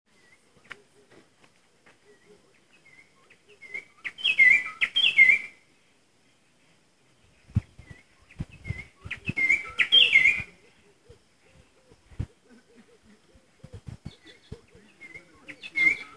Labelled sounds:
White-browed Robin-Chat (Cossypha heuglini)
- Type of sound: call
- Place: Mapungubwe National Park, South Africa
- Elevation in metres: 550
- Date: 2014-12-10 10:00